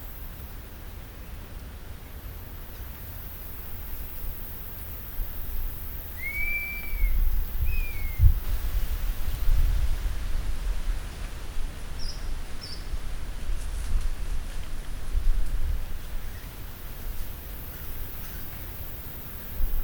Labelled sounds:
Rufous Mourner (Rhytipterna holerythra)
- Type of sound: song